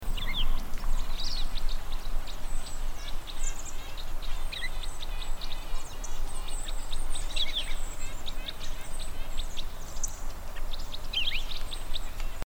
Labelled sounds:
Purple Finch (Haemorhous purpureus)
- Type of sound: call, flight call
- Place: Rocky Point Bird Observatory, Metchosin, Vancouver Island, BC, Canada
- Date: 2012-09-20 10:00
- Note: female-type Recorded on a Marantz PMD661 recorder using a Sennheiser ME66 microphone